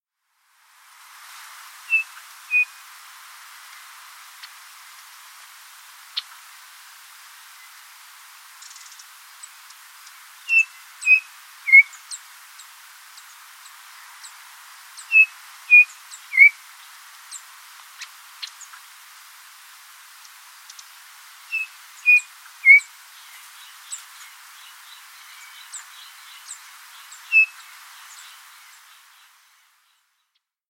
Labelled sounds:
Chinspot Batis (Batis molitor)
- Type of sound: song
- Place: Shaw Park, Bathurst District, Eastern Cape, South Africa
- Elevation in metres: 70
- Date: 2017-01-05 07:09